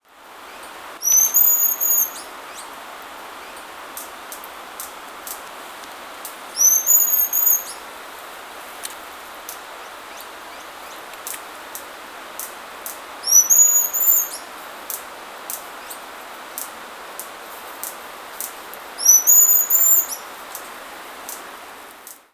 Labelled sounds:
Bronze-olive Pygmy Tyrant (Pseudotriccus pelzelni)
- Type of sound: call
- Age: adult
- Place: Santa Rosa, Cauca, Colombia
- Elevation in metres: 1700
- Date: 2021-08-25 15:30